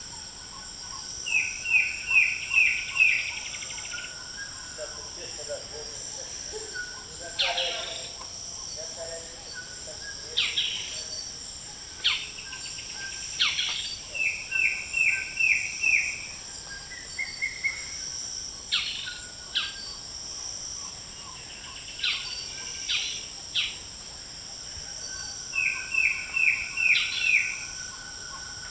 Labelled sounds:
Black-headed Antbird (Percnostola rufifrons)
- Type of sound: song
- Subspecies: rufifrons
- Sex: male
- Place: Porto Grande, Porto Grande, Amapá, Brazil
- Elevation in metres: 90
- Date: 2016-03-14 08:30